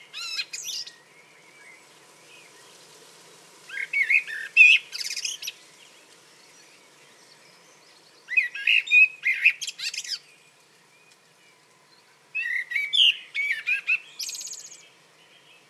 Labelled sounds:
Common Blackbird (Turdus merula)
- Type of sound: song